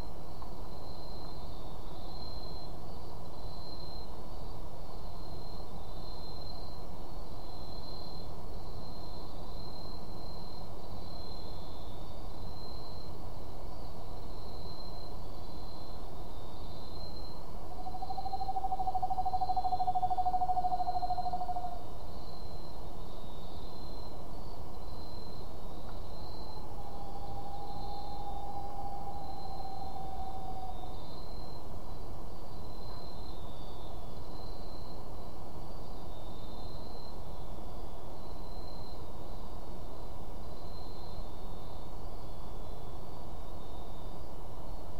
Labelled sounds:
Foothill Screech Owl (Megascops roraimae)